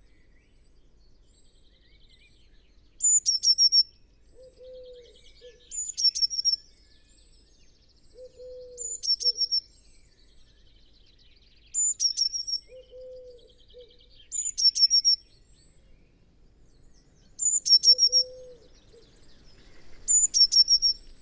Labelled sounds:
Eurasian Blue Tit (Cyanistes caeruleus)